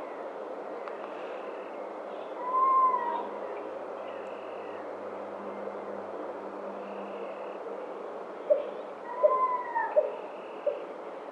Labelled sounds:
Mottled Owl (Strix virgata)